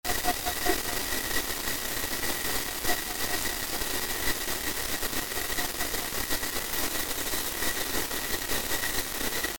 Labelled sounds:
Whiskered Screech Owl (Megascops trichopsis)
- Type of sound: song
- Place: Lagunillas, Santiago, Nuevo Leon, Mexico
- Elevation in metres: 2100
- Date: 2023-08-29 19:37